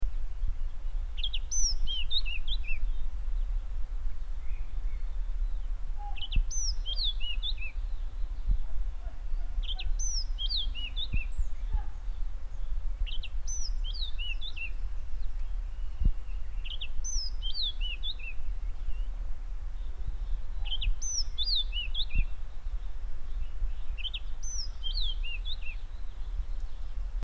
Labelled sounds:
Brown-backed Scrub Robin (Cercotrichas hartlaubi)
- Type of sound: song
- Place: Babanki, Mezam, Northwest, Cameroon
- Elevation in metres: 2200
- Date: 2015-12-02 17:00